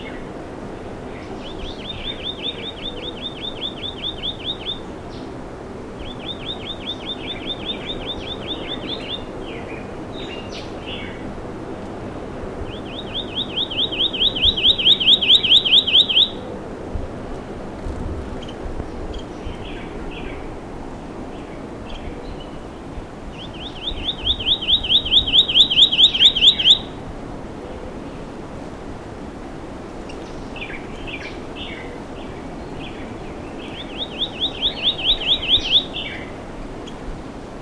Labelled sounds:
Scrub Greenlet (Hylophilus flavipes)
- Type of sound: song
- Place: Department of Magdalena; Parque Nacional Natural Tayrona, Colombia
- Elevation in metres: 340
- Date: 2016-04-08 07:30